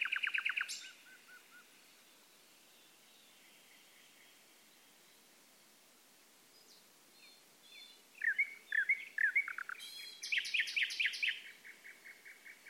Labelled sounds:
Common Nightingale (Luscinia megarhynchos)
- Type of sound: song